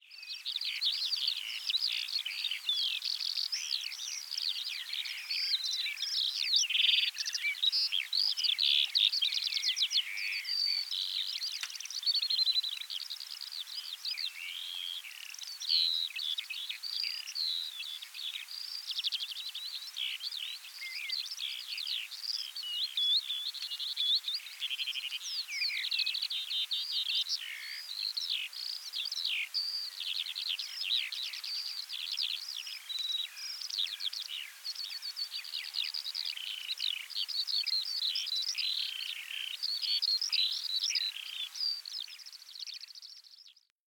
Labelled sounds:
Eurasian Skylark (Alauda arvensis)
- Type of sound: song
- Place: Heinoja, Kouvola, Kymenlaakso, Finland
- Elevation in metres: 50
- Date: 2020-04-23 14:50
- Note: Concert of skylarks